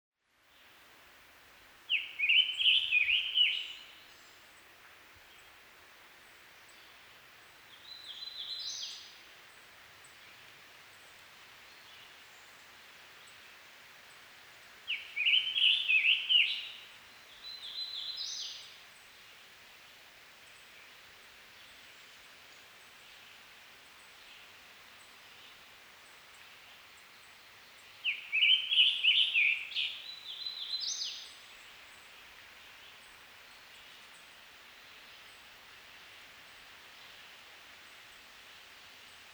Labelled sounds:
Scarlet Tanager (Piranga olivacea)
- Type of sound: song
- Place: Mammoth Cave National Park, Kentucky, United States
- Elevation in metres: 280
- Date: 2013-05-23 12:21